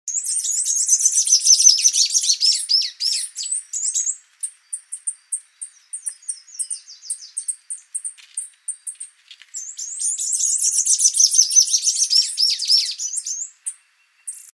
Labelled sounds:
Choco Brushfinch (Atlapetes crassus)
- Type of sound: song
- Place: RNA Las Tangaras, Choco, Colombia
- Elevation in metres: 1700
- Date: 2013-03-24